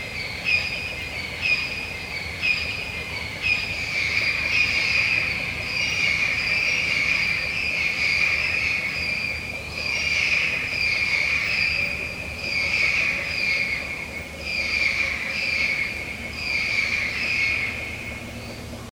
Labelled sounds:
Crested Francolin (Ortygornis sephaena)